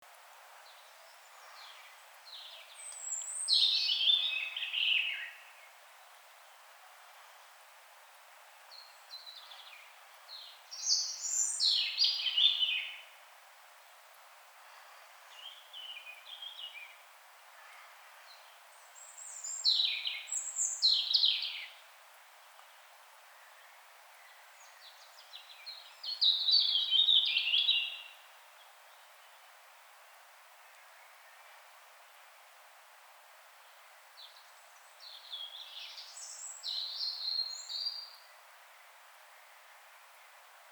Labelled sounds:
European Robin (Erithacus rubecula)
- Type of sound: song
- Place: Gmina Janowo, Nidzica County, Warmian-Masurian Voivodeship, Poland
- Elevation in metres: 140
- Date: 2012-06-24 20:00
- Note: In old mixed forest